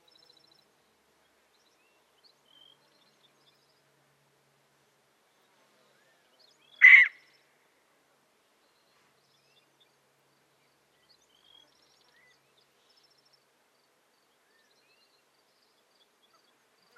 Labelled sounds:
Scaled Quail (Callipepla squamata)